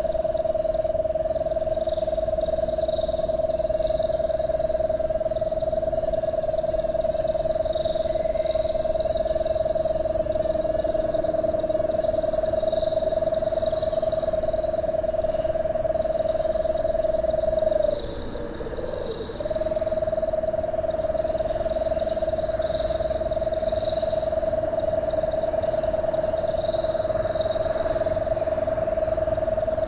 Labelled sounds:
Lesser Nighthawk (Chordeiles acutipennis)
- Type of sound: song